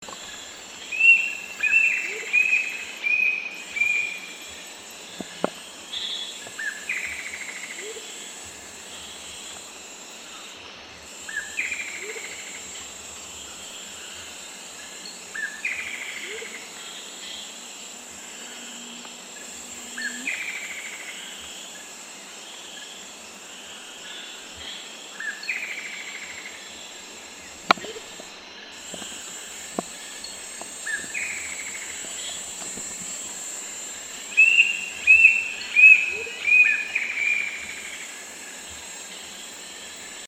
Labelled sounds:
Uniform Woodcreeper (Hylexetastes uniformis)
- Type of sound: song
- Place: Cujubim, Rondônia, Brazil
- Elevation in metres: 110
- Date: 2014-11-10 06:30
- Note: FCF1167 - Fonoteca Casa da Floresta